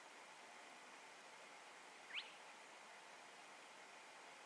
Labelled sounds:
Spotted Crake (Porzana porzana)
- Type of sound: nocturnal flight call
- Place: Coulaines, Sarthe, Pays de la Loire, France
- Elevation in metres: 50
- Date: 2024-04-05 01:00